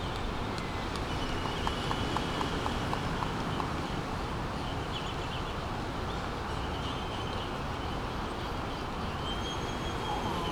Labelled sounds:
Laysan Albatross (Phoebastria immutabilis)
- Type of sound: display